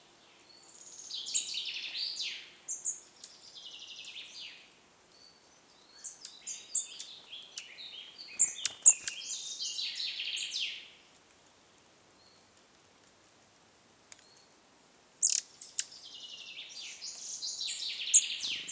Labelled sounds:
Long-tailed Tit (Aegithalos caudatus)
- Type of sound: call